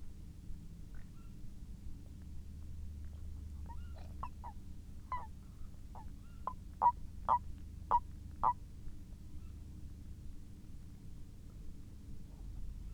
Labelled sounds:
Common Toad (Bufo bufo)
- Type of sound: advertisement call